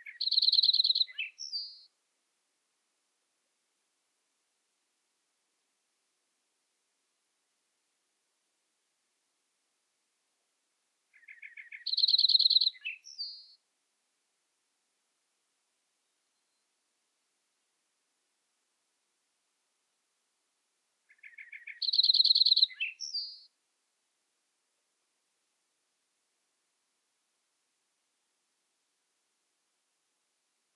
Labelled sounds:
Lincoln's Sparrow (Melospiza lincolnii)
- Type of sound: song